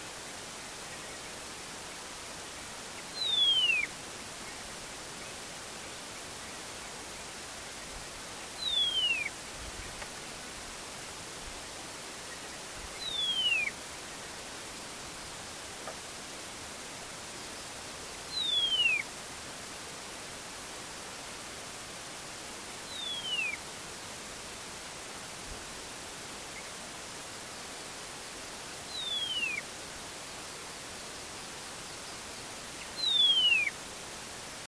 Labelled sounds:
Karoo Long-billed Lark (Certhilauda subcoronata)
- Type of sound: call